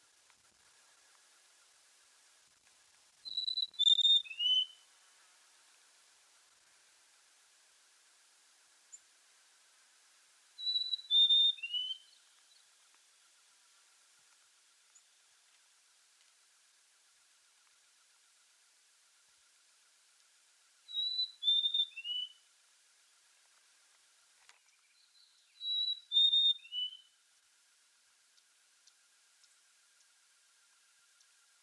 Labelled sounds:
Mountain Chickadee (Poecile gambeli)
- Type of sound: song